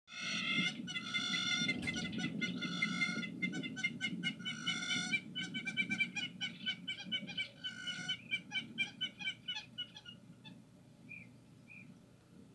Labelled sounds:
Hamerkop (Scopus umbretta)
- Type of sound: song
- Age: adult
- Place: voi, Kenya
- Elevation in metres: 550
- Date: 2021-03-25 13:30
- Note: ACCOPPIAMENTO